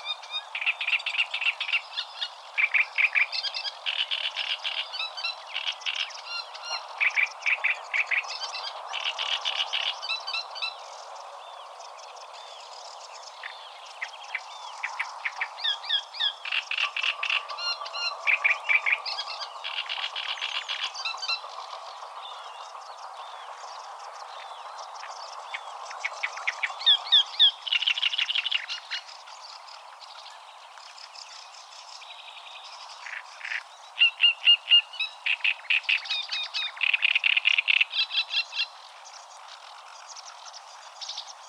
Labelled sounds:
Great Reed Warbler (Acrocephalus arundinaceus)
- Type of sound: song